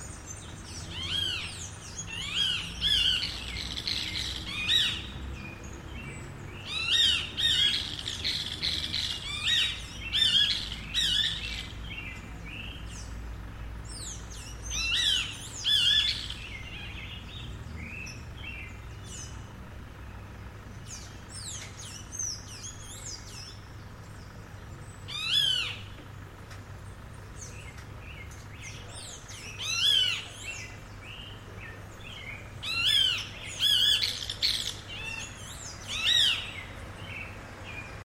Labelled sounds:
Black-billed Thrush (Turdus ignobilis)
- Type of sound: dawn song